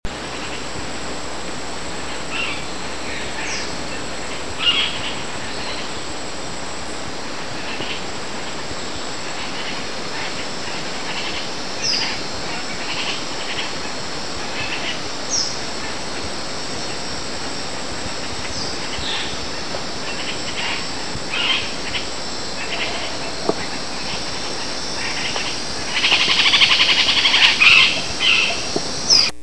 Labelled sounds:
Golden-tailed Parrotlet (Touit surdus)
- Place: Trilha Boa Paz, Itacaré, Bahia, Brazil
- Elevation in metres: 80
- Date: 2007-09-11